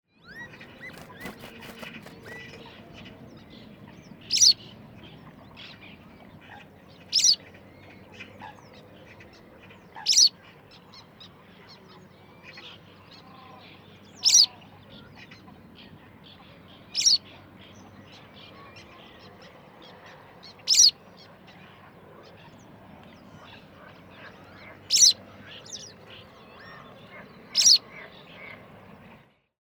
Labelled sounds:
White Wagtail (Motacilla alba)
- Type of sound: call, flight call
- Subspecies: alba
- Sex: male
- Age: adult
- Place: Gmina Urszulin, Powiat włodawski, lubelskie, Poland
- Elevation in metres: 170
- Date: 2020-05-02 18:30